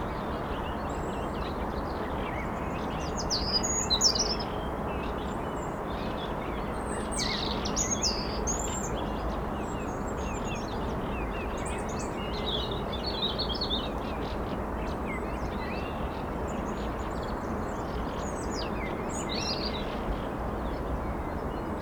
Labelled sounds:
European Robin (Erithacus rubecula)
- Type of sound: song